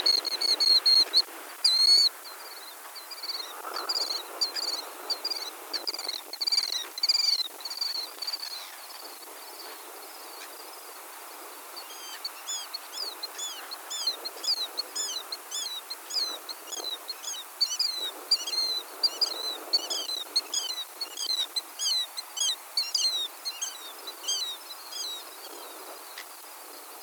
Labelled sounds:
Killdeer (Charadrius vociferus)
- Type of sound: call